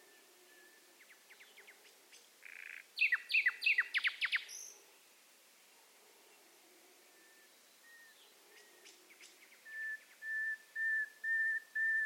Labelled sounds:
Common Nightingale (Luscinia megarhynchos)
- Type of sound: song